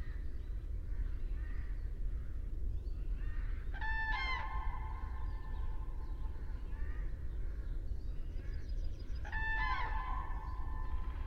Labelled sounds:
Common Crane (Grus grus)
- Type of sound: Warning Call
- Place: Tyresta National Park, Sweden
- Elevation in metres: 20
- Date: 2012-03-26
- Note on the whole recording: A pair in display at dawn on a breeding site